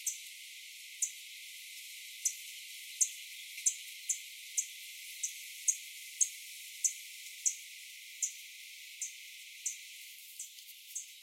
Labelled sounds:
Orange-crowned Warbler (Leiothlypis celata)
- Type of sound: call
- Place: Pacific Coast Trail, Kitchen Creek Road pullout, San Diego County, California, United States
- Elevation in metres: 1200
- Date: 2019-04-21 08:30
- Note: Call amplified, filtered low frequency content, and cropped Warbler chip? Bird foraging in scrub